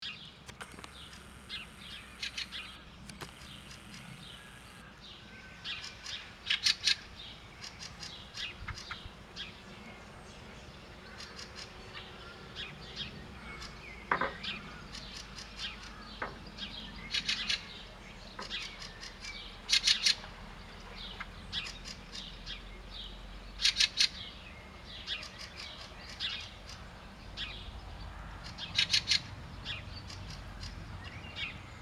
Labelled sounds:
Fieldfare (Turdus pilaris)
- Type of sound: call
- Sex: male
- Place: Toky, Pidvolochys'kyi district, Ternopil's'ka oblast, Ukraine
- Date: 2016-05-11 17:56